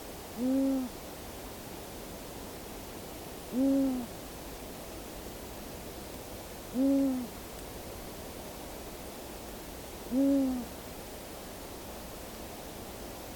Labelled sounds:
Long-eared Owl (Asio otus)
- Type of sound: song